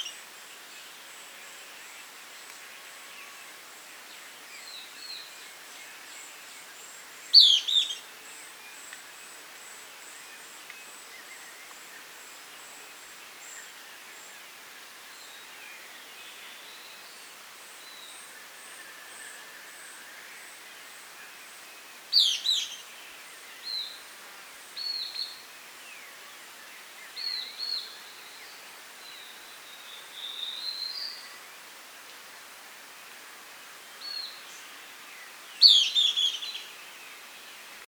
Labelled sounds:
Grey-breasted Flycatcher (Lathrotriccus griseipectus)
- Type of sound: song